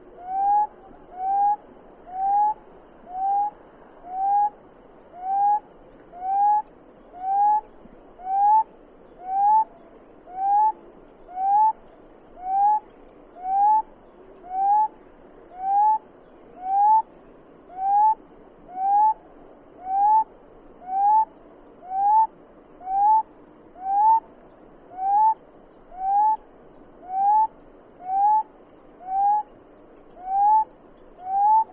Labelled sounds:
Red-chested Flufftail (Sarothrura rufa)